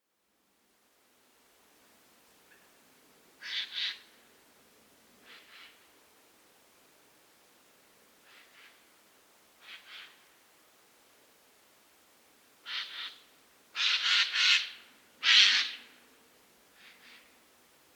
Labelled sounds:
Eurasian Jay (Garrulus glandarius)
- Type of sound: call
- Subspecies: glandarius
- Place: Elspeet, Netherlands
- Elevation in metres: 2
- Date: 2010-12-25
- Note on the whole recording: 2 birds calling to each other